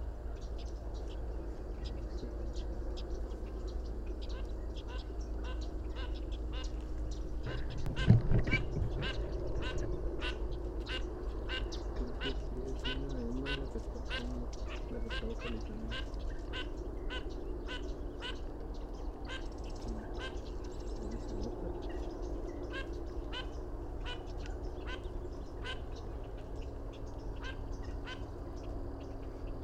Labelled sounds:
Cinnamon Teal (Spatula cyanoptera)
- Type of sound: call